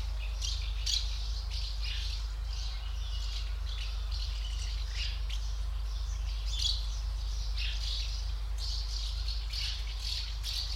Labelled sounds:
Common House Martin (Delichon urbicum)